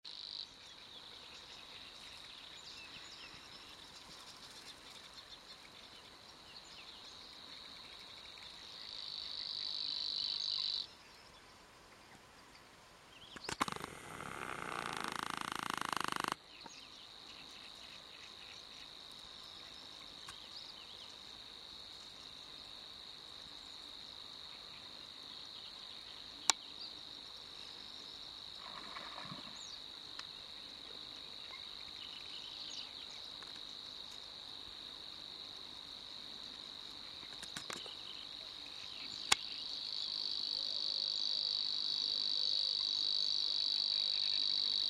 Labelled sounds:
Savi's Warbler (Locustella luscinioides)
- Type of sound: song
- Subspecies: luscinioides
- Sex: male
- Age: adult
- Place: Toky, Pidvolochys'kyi district, Ternopil's'ka oblast, Ukraine
- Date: 2021-05-09 19:54